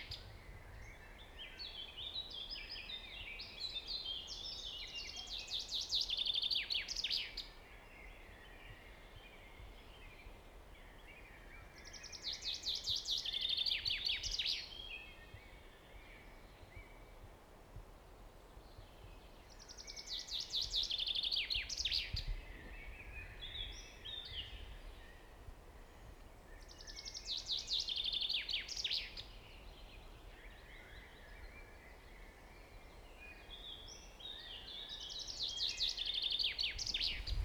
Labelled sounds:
Common Chaffinch (Fringilla coelebs)
- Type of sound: song